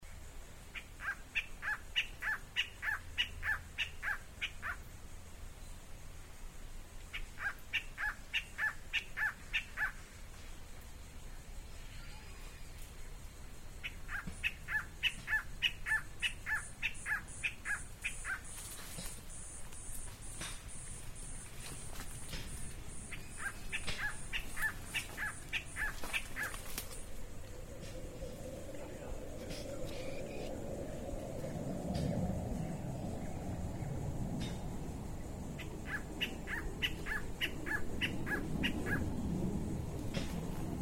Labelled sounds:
Jet Antbird (Cercomacra nigricans)
- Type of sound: song
- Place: Bellavista Reserve, Victoria, Caldas, Colombia
- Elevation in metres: 360
- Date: 2011-07-28 13:00